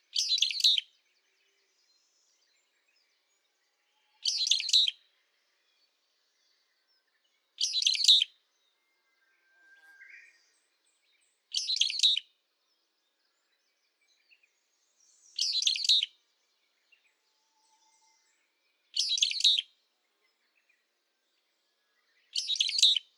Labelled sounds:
Brown-eared Bulbul (Hypsipetes amaurotis)
- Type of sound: call